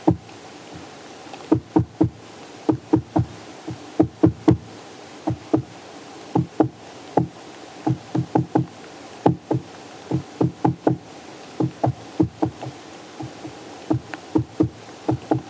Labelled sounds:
Black Woodpecker (Dryocopus martius)
- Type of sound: drumming